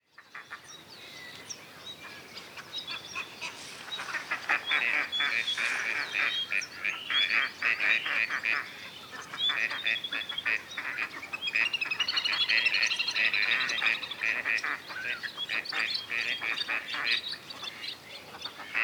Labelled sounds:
Gadwall (Mareca strepera)
- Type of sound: call
- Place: Quelfes, Olhão, Faro, Portugal
- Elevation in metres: 0
- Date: 2022-03-25 18:02